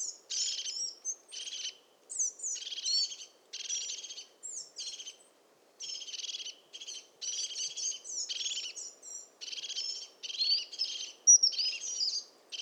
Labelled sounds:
European Crested Tit (Lophophanes cristatus)
- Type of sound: alarm call